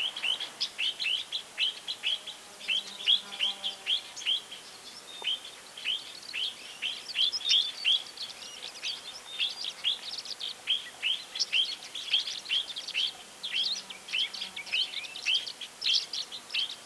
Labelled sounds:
Eastern Rock Nuthatch (Sitta tephronota)
- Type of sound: alarm call